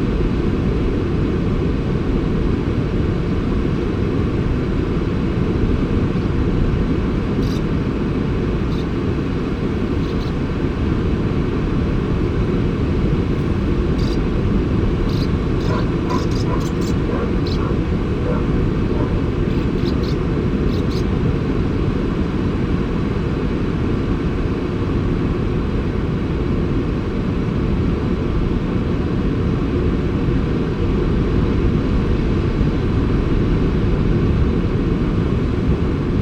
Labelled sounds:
Sand Martin (Riparia riparia)